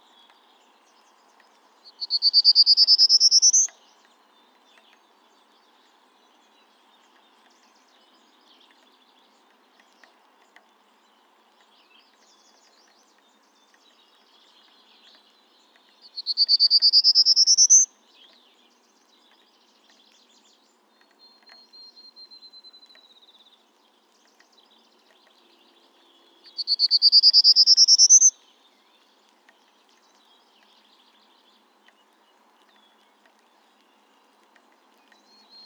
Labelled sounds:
Prairie Warbler (Setophaga discolor)
- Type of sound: song